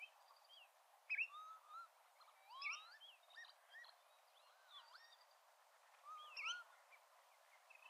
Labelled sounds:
Spotted Redshank (Tringa erythropus)
- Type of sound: call
- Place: Storkower Salzwiesen (near Storkow (Mark)), Brandenburg, Germany
- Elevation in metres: 40
- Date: 2020-04-22 04:32